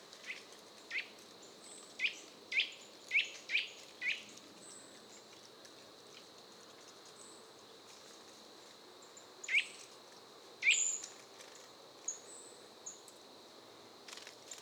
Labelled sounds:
Eurasian Nuthatch (Sitta europaea)
- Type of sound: alarm call, call, flight call, various calls
- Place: Rochefort-en-Yvelines, Yvelines, Île-de-France, France
- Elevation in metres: 110
- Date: 2020-08-08 06:00